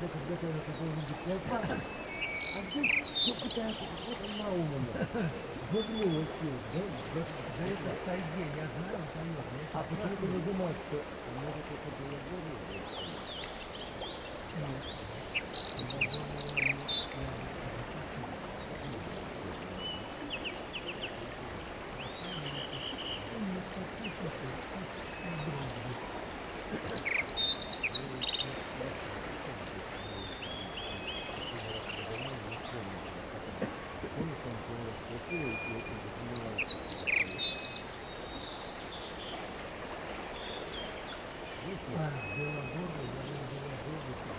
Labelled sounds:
Black-faced Bunting (Emberiza spodocephala)
- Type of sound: song